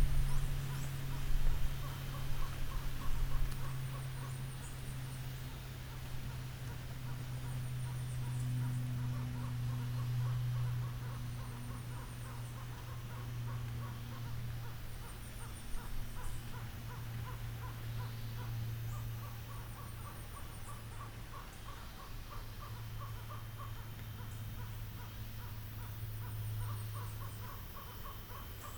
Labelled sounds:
Slaty-tailed Trogon (Trogon massena)
- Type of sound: song